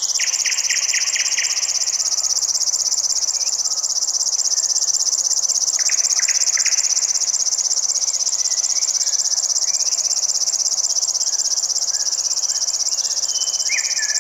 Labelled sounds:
River Warbler (Locustella fluviatilis)
- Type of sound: song